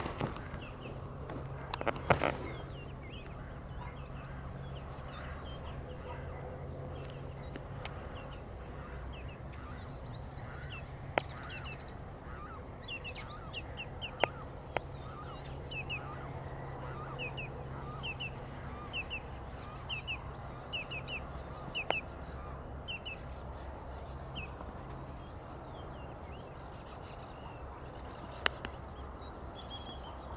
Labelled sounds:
Lesser Yellowlegs (Tringa flavipes)
- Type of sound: flight call
- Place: Barcelona de Indios, Bolívar, Colombia
- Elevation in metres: 2
- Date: 2016-12-05 06:20